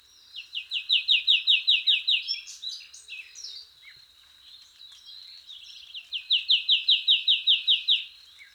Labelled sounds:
Golden Vireo (Vireo hypochryseus)
- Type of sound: song
- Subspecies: hypochryseus
- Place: Monte Alban, Oaxaca, Mexico
- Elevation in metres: 1900
- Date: 2022-07-07 08:28